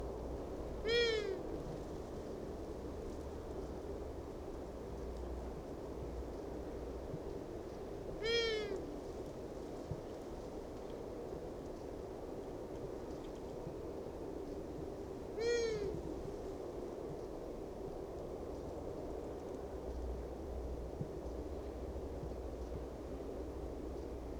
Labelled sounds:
Long-eared Owl (Asio otus)
- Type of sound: song
- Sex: female
- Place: Villepreux, Yvelines, Île-de-France, France
- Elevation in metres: 80
- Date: 2020-04-01 02:30